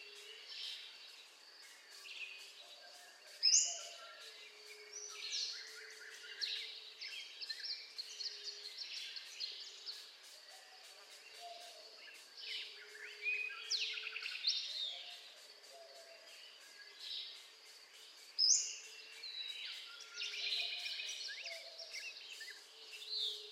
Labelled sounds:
Pacific-slope Flycatcher (Empidonax difficilis)
- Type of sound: call